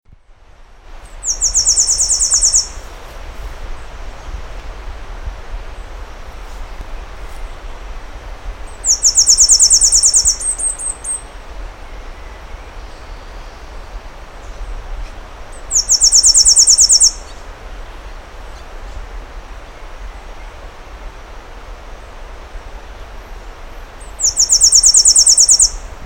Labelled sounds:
Temminck's Seedeater (Sporophila falcirostris)
- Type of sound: song
- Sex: male
- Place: Fazenda Angelim, Ubatuba SP, Brazil
- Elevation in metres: 30
- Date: 1997-11-30 09:00